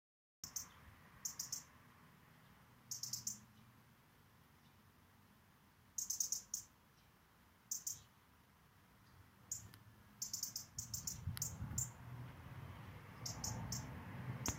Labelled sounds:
European Robin (Erithacus rubecula)
- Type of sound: call
- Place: Castel Focognano (Rassina), Provincia di Arezzo, Toscana, Italy
- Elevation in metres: 300
- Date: 2022-11-01 13:00